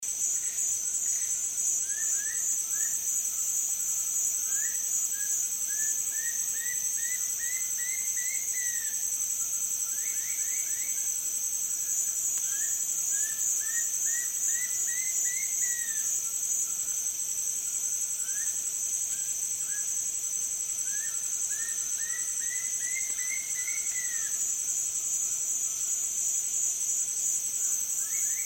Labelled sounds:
Citron-bellied Attila (Attila citriniventris)
- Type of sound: song
- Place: Morona, Datem del Marañón Province, Loreto, Peru
- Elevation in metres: 220
- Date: 2018-11-23 08:30